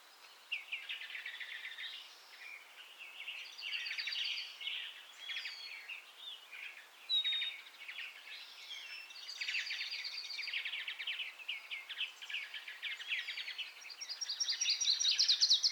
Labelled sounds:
Western Bluebird (Sialia mexicana)
- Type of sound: call